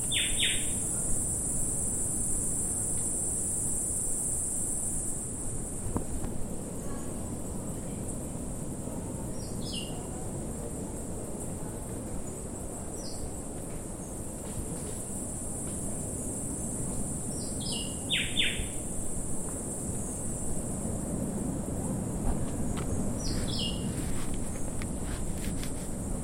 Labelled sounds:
Buff-breasted Wren (Cantorchilus leucotis)
- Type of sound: call